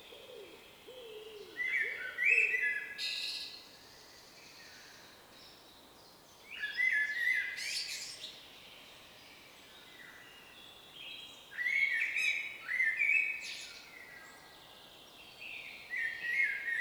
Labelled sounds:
Common Blackbird (Turdus merula)
- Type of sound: song